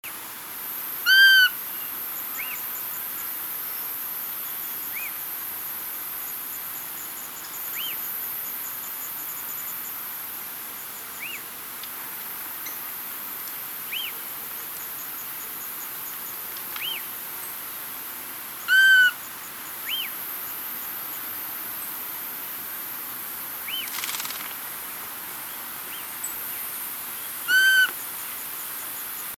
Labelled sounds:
Swainson's Flycatcher (Myiarchus swainsoni)
- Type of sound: call
- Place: Parque Nacional da Serra do Cipó, Minas Gerais State, Brazil
- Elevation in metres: 800
- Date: 2002-10-28 16:17
- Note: rocky cerrado